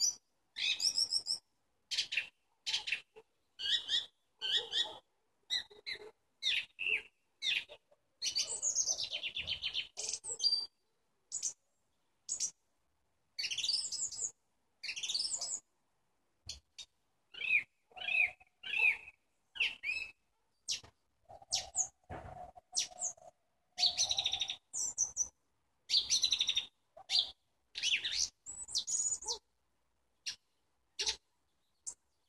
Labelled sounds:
Song Thrush (Turdus philomelos)
- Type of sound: song